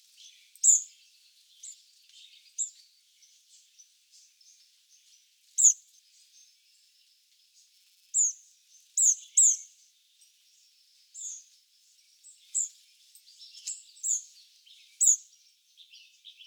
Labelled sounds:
Olive-backed Pipit (Anthus hodgsoni)
- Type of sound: flight call
- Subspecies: yunnanensis
- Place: Pak Sha O, Sai Kung District, New Territories, Hong Kong, China
- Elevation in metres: 70
- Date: 2017-12-31 10:00